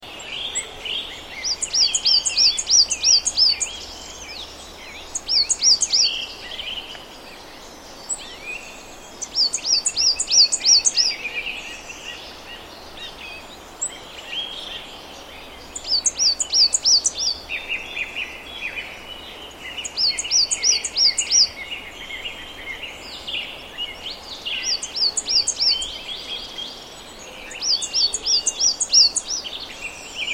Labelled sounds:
Coal Tit (Periparus ater)
- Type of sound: call, song
- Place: Sisalde, Ames, A Coruña, Galicia, Spain
- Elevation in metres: 30
- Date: 2022-01-17 18:30
- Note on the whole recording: HPF 400 Hz